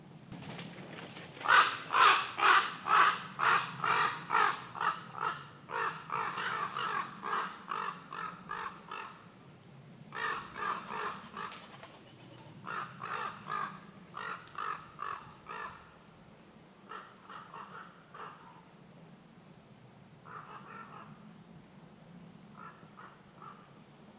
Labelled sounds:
Northern Raven (Corvus corax)
- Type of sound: call
- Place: Gmina Osieczna (near Wojnowice), Leszno County, Greater Poland Voivodeship, Poland
- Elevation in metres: 70
- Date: 2022-08-16 13:48
- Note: Alder tree group at thee edge of the lake. 2 birds (part of the 75 ind. flock). Birds sitting close each other on alder tree. No edit. The same birds as on XC798650 and XC798652